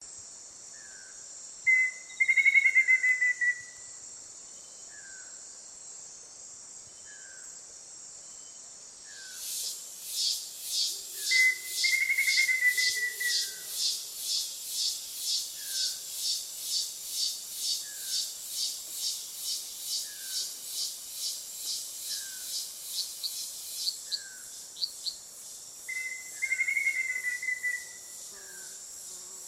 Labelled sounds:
Black-faced Antthrush (Formicarius analis)
- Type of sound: call
- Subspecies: zamorae
- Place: Gareno Lodge, 80km east of Tena, Napo, Ecuador
- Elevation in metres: 380
- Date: 2014-12-09 17:30